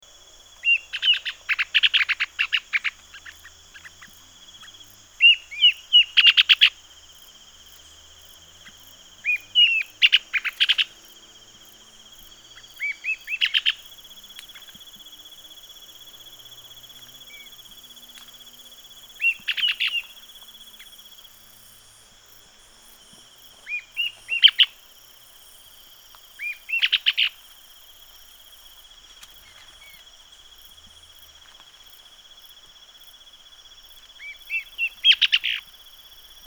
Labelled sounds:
Parker's Antbird (Cercomacroides parkeri)
- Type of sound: call, song
- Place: RNA Arrierito Antioqueño, Anorí, Antioquia, Colombia
- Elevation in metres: 1700
- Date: 2011-06-17 15:00
- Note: response to playback; song and call from a pair of birds